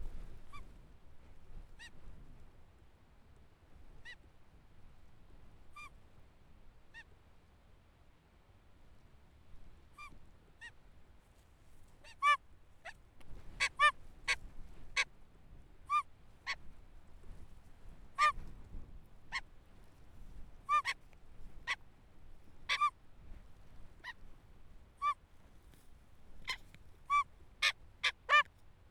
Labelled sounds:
Brown Skua (Stercorarius antarcticus)